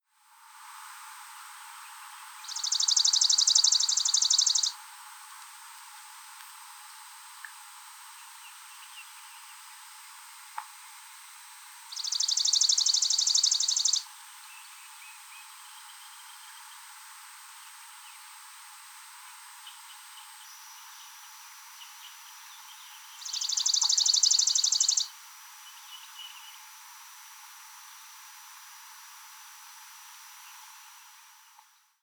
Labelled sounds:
Chipping Sparrow (Spizella passerina)
- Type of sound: song
- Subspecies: passerina
- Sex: male
- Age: adult
- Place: Atlanta, DeKalb County, Georgia, United States
- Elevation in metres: 300
- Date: 2011-04-09 15:30